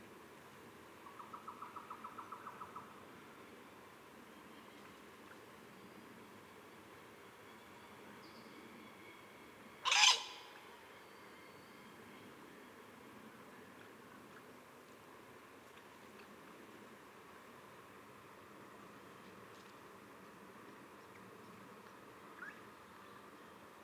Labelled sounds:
Yellow Wattlebird (Anthochaera paradoxa)
- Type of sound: call